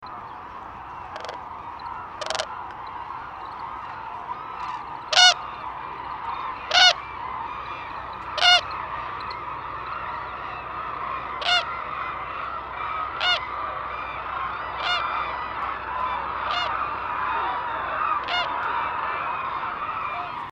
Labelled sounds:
White-naped Crane (Antigone vipio)
- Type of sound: call
- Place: Arasaki Crane Center, Kagoshima Prefecture, Japan
- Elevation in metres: 0
- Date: 2013-12-21 08:10